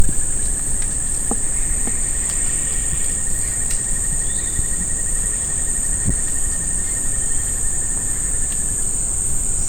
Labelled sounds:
White-necked Puffbird (Notharchus hyperrhynchus)
- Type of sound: song
- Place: Inkaterra Guides Field Station, Tambopata, Madre de Dios, Peru
- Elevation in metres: 200
- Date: 2019-08-31 08:30